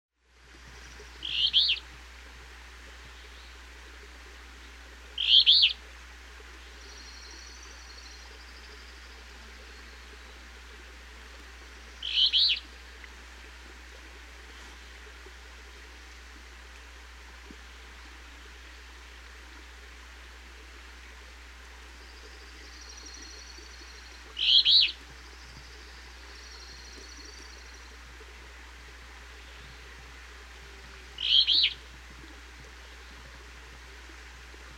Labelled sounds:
Alder Flycatcher (Empidonax alnorum)
- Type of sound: call, song
- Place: Healy, Denali, Alaska, United States
- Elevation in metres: 420
- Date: 2016-06-08 05:30